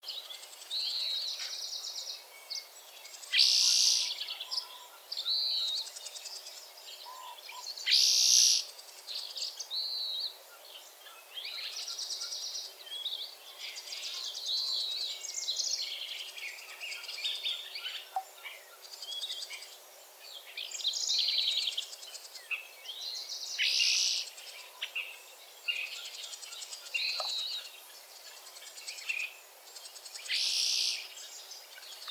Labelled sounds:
Spotted Towhee (Pipilo maculatus)
- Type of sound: song
- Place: Yolo Bypass Wildlife Area, Yolo County, California, United States
- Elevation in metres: 10
- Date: 2020-04-25 08:00